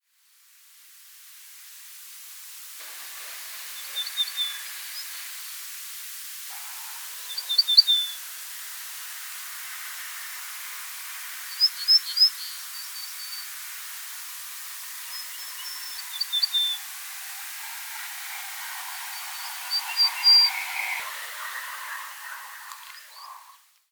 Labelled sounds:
Cretzschmar's Bunting (Emberiza caesia)
- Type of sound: song
- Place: Vorios Tomeas Athinon, Attica, Greece
- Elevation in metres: 600
- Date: 2017-04-30 11:00